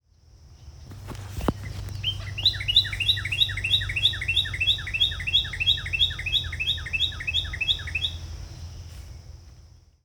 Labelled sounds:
Northern Cardinal (Cardinalis cardinalis)
- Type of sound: subsong
- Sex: male
- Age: adult
- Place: SE Gast Red Bay Sanctuary, Galveston County, Texas, United States
- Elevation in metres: 10
- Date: 2023-05-02 8:52